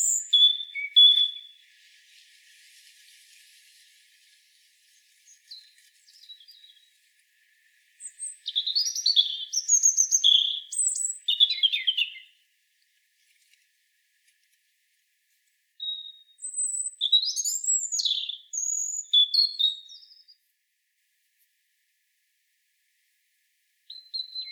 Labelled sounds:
European Robin (Erithacus rubecula)
- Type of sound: song